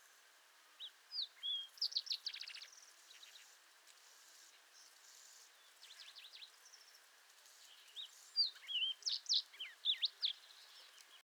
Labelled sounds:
Green-tailed Towhee (Pipilo chlorurus)